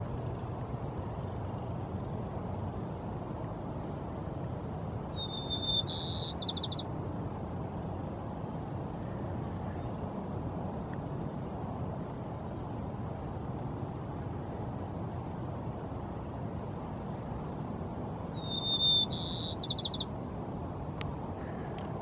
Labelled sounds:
White-crowned Sparrow (Zonotrichia leucophrys)
- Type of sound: song
- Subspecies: nuttalli
- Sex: male
- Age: adult
- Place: San Francisco Peninsula (near Pacifica), San Mateo County, California, United States
- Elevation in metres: 200
- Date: 2020-05-01 09:00